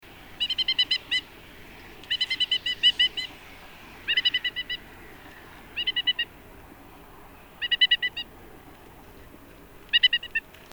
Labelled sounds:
Peruvian Thick-knee (Burhinus superciliaris)
- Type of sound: song
- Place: Pucusana, Lima, Peru
- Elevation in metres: 15
- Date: 2011-03-17 18:45